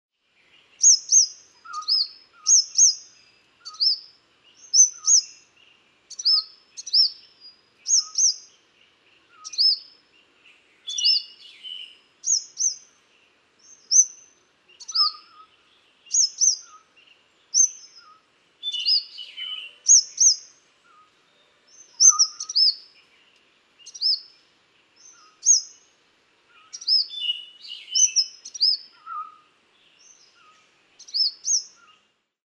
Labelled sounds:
Purple-rumped Sunbird (Leptocoma zeylonica)
- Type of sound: call
- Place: Kitulgala tea plantations, Sri Lanka
- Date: 2016-03-21 16:00